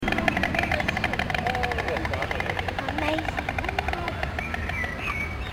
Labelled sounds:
White Stork (Ciconia ciconia)
- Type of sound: call
- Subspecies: ciconia
- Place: Amsterdam, Amsterdam, Noord-Holland, Netherlands
- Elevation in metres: 0
- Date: 2018-05-26 20:00
- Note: A pair of birds clacking their beaks on a nest with three chicks in it. One of the birds had just arrived back at the nest